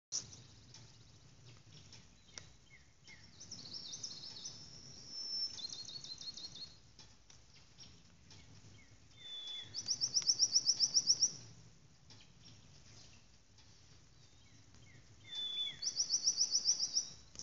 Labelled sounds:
Bachman's Sparrow (Peucaea aestivalis)
- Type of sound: song
- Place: Jefferson, Chesterfield County, South Carolina, United States
- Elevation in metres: 120
- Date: 2015-05-16 12:30
- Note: Recording not modified. The bird responded to playback and began to sing. We had encountered this bird earlier and it had sang before (not recorded) but the second time around it was much louder. Seemed a bit agitated, but after it arrived we stopped the playback. It hopped from pine branch to pine branch, very slowly and took its time